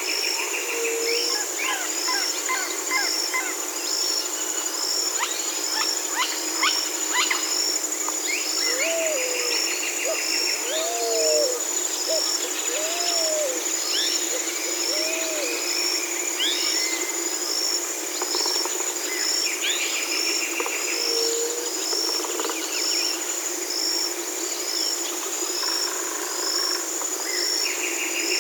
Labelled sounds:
Pale-vented Pigeon (Patagioenas cayennensis)
- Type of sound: call, song
- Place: Barreira do Campo, PA, Brazil
- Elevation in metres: 170
- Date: 2002-01-27 07:20
- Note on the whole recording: cerrado near forest - natural song of bird on top of emergent